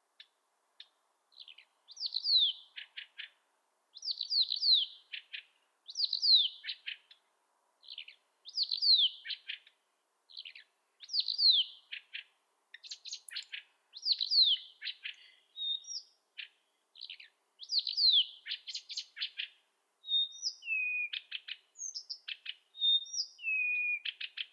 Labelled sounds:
Blyth's Reed Warbler (Acrocephalus dumetorum)
- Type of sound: song